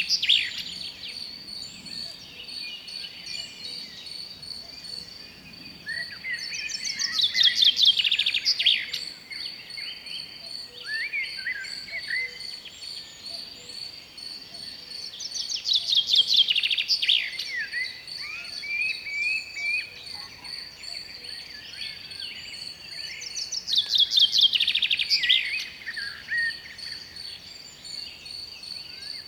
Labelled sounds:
Common Chaffinch (Fringilla coelebs)
- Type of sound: song